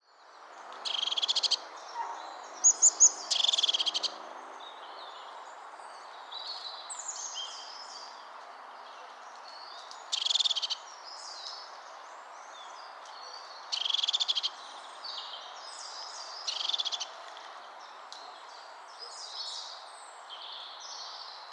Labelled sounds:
European Crested Tit (Lophophanes cristatus)
- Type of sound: song
- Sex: male
- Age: adult
- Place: Xinzo, Brión, A Coruña, Galicia, Spain
- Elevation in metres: 100
- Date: 2024-01-28 10:00
- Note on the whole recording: SNR 49 dB